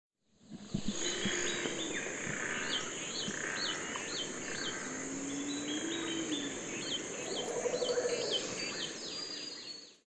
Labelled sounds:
Brown Noddy (Anous stolidus)
- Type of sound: call
- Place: Western Samoa Upolu, Vaisigano Valley, Western Samoa
- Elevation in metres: 600
- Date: 2012-07-17 08:26